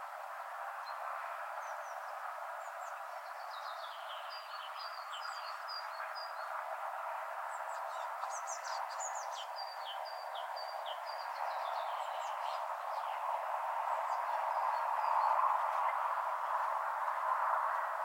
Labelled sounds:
Eurasian Blue Tit (Cyanistes caeruleus)